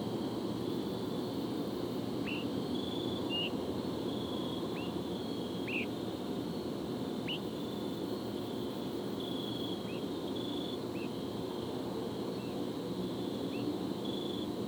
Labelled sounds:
Swainson's Thrush (Catharus ustulatus)
- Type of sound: nocturnal flight call
- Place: Elkins Park, PA, United States
- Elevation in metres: 60
- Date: 2023-09-28 00:43